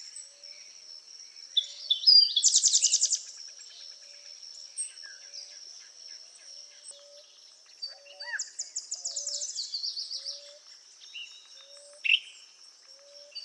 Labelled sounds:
Rufous-winged Sparrow (Peucaea carpalis)
- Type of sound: song